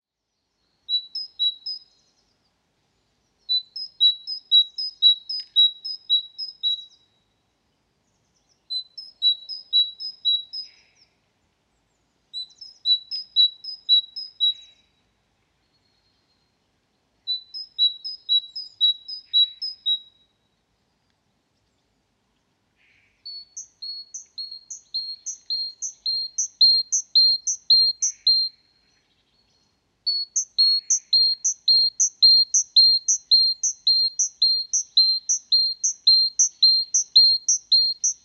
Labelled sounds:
Great Tit (Parus major)
- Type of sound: song
- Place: Bådahällan, Umeå Municipality, Västerbotten County, Sweden
- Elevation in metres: 0
- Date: 2023-03-03 08:00